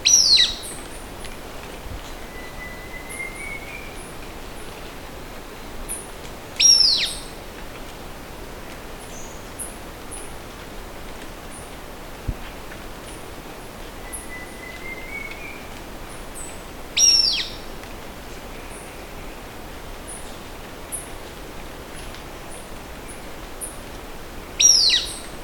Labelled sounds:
White-rumped Hawk (Parabuteo leucorrhous)
- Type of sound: call